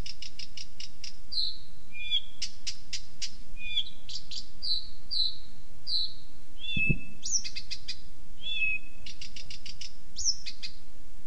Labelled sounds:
Blyth's Reed Warbler (Acrocephalus dumetorum)
- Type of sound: song